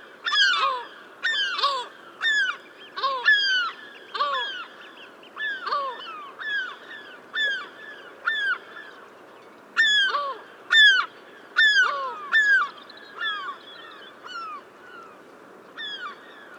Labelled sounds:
European Herring Gull (Larus argentatus)
- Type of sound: call